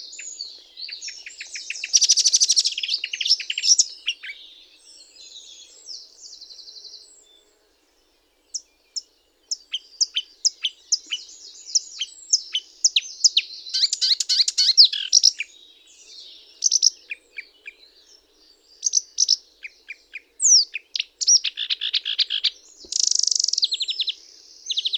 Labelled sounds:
Marsh Warbler (Acrocephalus palustris)
- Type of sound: song